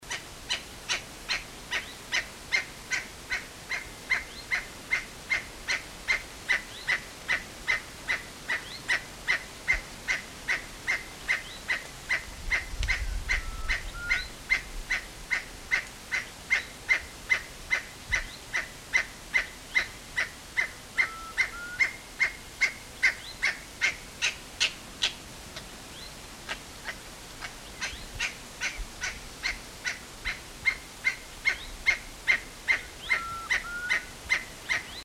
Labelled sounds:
White-throated Toucanet (Aulacorhynchus albivitta)
- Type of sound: song
- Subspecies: albivitta
- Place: Alrededores de Toche, Cajamarca, Tolima, Colombia
- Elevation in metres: 2000
- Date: 1998-07-20 11:03